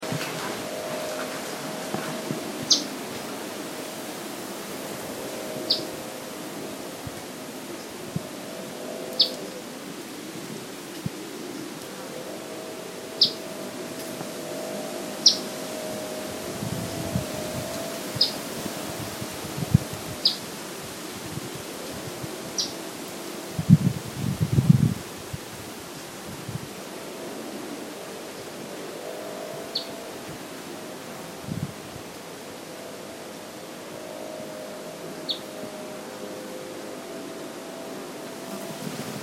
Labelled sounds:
Mangrove Warbler (Setophaga petechia)
- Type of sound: call
- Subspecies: rufivertex
- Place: San Gervasio, Cozumel, Quintana Roo, Mexico
- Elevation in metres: 10
- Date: 2017-12-12 09:31